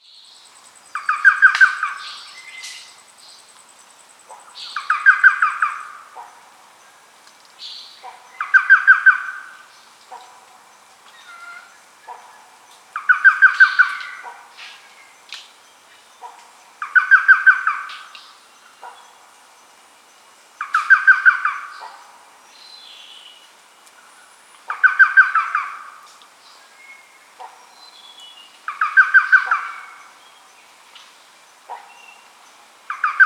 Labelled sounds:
Orange-breasted Trogon (Harpactes oreskios)
- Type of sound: song
- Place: Ko Tarutao, Tarutao National Marine Park, Thailand
- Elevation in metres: 60
- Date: 2016-04-17 09:00